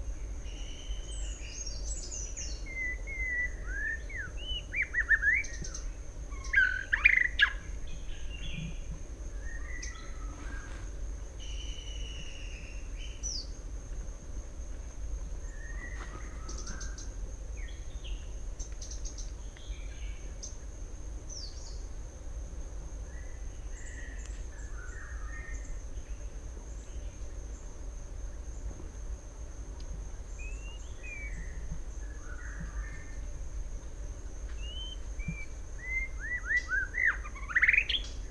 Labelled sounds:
White-rumped Shama (Copsychus malabaricus)
- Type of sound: song